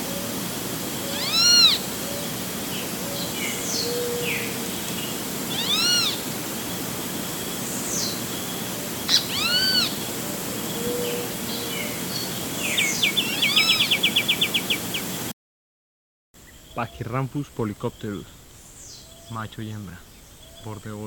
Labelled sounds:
White-winged Becard (Pachyramphus polychopterus)